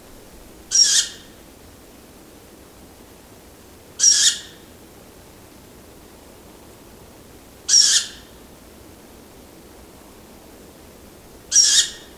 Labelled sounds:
Tawny Owl (Strix aluco)
- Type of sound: begging call